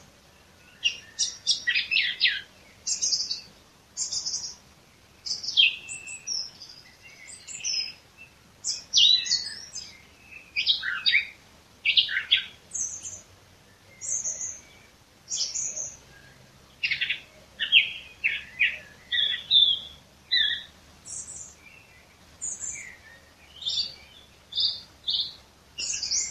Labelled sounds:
Song Thrush (Turdus philomelos)